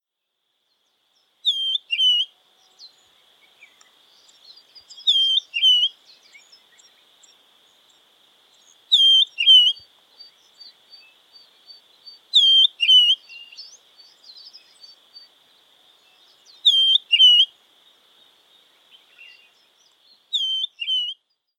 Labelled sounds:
Rufous-naped Lark (Mirafra africana)
- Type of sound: call
- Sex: male
- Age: adult
- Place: City of Matlosana, Southern DC, North West, South Africa
- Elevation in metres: 1400
- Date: 2020-01-11 05:30
- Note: Calling from fence in open grassland